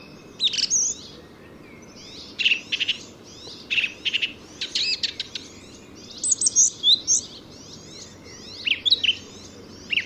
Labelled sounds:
Song Thrush (Turdus philomelos)
- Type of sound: song